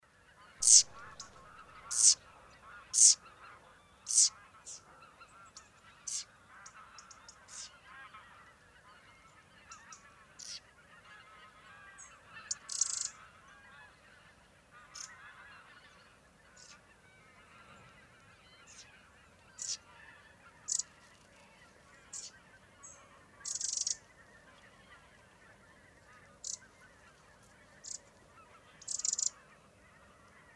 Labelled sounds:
Eurasian Wren (Troglodytes troglodytes)
- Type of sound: call
- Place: Doelpolder, Doel, Oost-Vlaanderen, Belgium
- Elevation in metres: 0
- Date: 2020-11-23 09:00